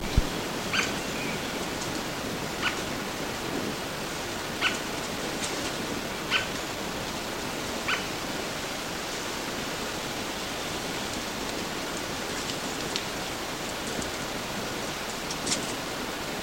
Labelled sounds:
Red-collared Woodpecker (Picus rabieri)
- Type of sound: call
- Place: Vu Qang, Ha Tinh Province, Vietnam
- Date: 1994-06-12
- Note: Previously published on AVoCet as AV5442. Certainty: 100%. ID determined by: seen. GPS: Threatened Birds of Asia